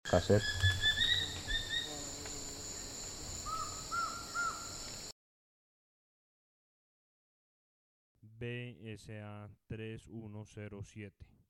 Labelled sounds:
Wing-barred Piprites (Piprites chloris)
- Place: PNN Chiribiquete, cuñaré, Colombia
- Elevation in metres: 350
- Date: 2000-01-11